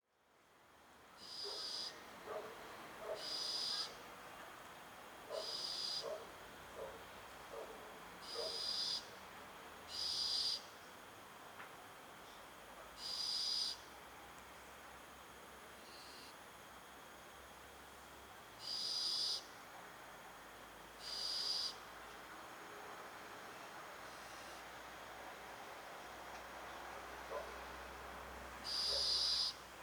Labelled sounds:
Western Barn Owl (Tyto alba)
- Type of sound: begging call, call
- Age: nestling
- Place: Luz de Tavira (near Luz (Luz de Tavira)), Tavira, Faro, Portugal
- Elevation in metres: 40
- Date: 2023-02-15 19:27